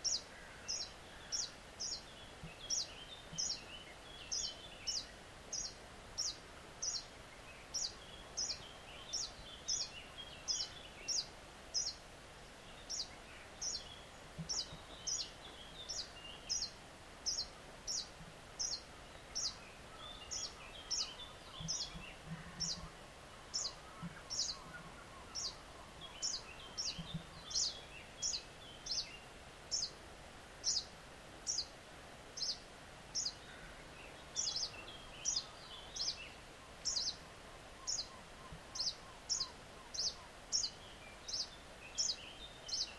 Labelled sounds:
Greenish Warbler (Phylloscopus trochiloides)